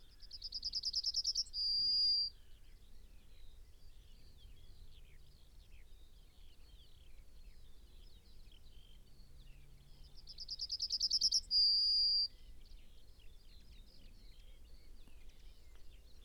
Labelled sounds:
Yellowhammer (Emberiza citrinella)
- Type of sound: song